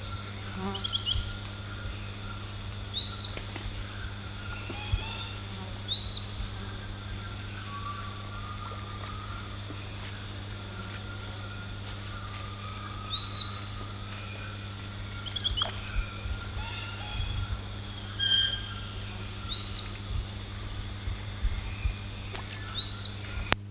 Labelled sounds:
Piratic Flycatcher (Legatus leucophaius)
- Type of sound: song
- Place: Cocha Cashu Biological Station, Manu National Park, Peru
- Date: 2001-09-18
- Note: series of songs. Habitat: Evergreen lowland forest, Cocha side: marshy areas fringing ox-bow lakes. Ref: CC8B474